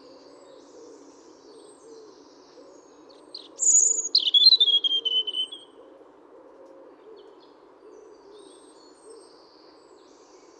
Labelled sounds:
European Robin (Erithacus rubecula)
- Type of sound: song